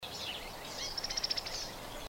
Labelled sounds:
Brown-headed Cowbird (Molothrus ater)
- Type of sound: call
- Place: Mesquite Wash, Beeline Highway, Maricopa County, Arizona, United States
- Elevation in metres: 650
- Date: 2014-07-03 09:02